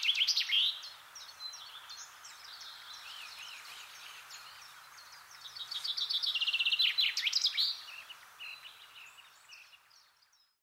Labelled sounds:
Common Chaffinch (Fringilla coelebs)
- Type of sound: Song